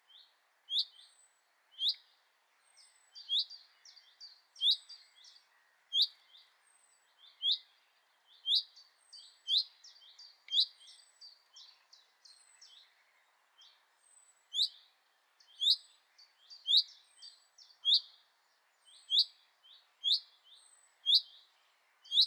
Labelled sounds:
Common Chiffchaff (Phylloscopus collybita)
- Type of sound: alarm call
- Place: Bernissart, Hainaut, Wallonie, Belgium
- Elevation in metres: 20
- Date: 2020-03-16 08:00